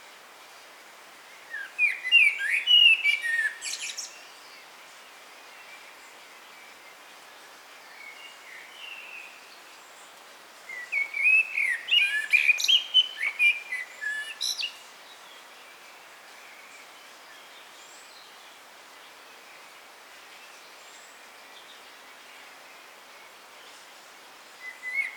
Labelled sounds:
Common Blackbird (Turdus merula)
- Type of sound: song